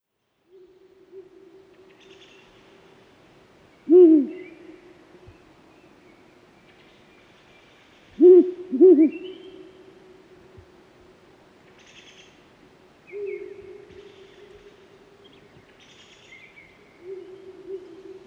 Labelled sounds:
Ural Owl (Strix uralensis)
- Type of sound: duet, song
- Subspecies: liturata
- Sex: male
- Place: Pala, Kuusalu Parish, Harju maakond, Estonia
- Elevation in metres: 80
- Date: 2021-04-28 21:30
- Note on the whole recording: The typical song "Huhu hu huu-hu huhu". LPF HPF NR